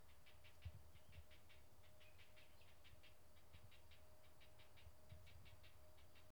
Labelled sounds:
Grey Heron (Ardea cinerea)
- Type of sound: call
- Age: juvenile
- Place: Verrone, Biella, Piedmont, Italy
- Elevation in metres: 260
- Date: 2014-05-16 07:30
- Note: Acoustic recordings were collected in the natural area belonging to the Verrone Plant (Biella, Italy), Fiat Chrysler Automobiles FCA. Data collection was supported by the Department of Life Sciences and Systems Biology of the University of Torino through a Fiat Chrysler Automobiles FCA. (Verrone Plant) research grant